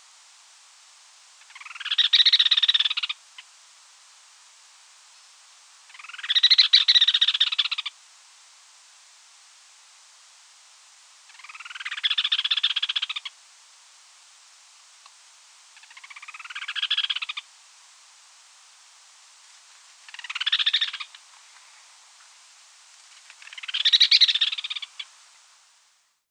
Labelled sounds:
Crag Chilia (Ochetorhynchus melanurus)
- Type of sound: song